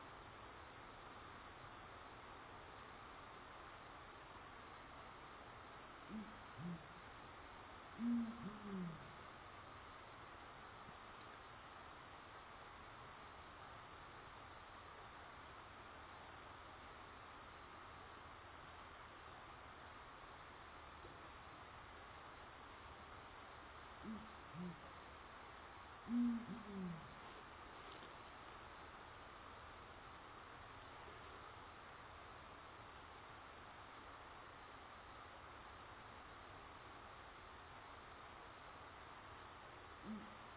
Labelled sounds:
Blakiston's Fish Owl (Bubo blakistoni)
- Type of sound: duet